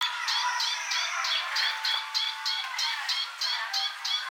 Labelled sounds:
Olive Sunbird (Cyanomitra olivacea)
- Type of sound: alarm call, call
- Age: adult
- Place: Jemberem, Bedanda, Tombali, Guinea-Bissau
- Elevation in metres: 30
- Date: 2023-06-07 15:00
- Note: Editing: High-pass filter. Captured in a small video while calling